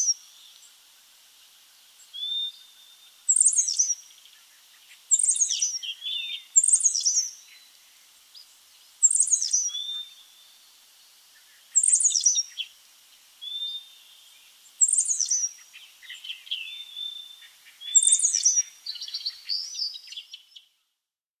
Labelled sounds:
Dull-colored Grassquit (Asemospiza obscura)
- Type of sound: song